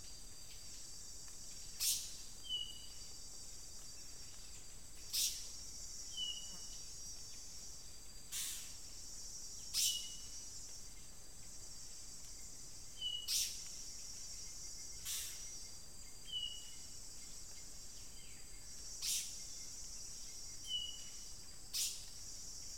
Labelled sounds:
Blue-billed Malimbe (Malimbus nitens)
- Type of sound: call